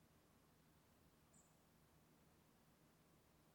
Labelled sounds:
European Robin (Erithacus rubecula)
- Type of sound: flight call
- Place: Culemborg, Culemborg, Gelderland, Netherlands
- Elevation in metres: 0
- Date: 2018-09-04 23:30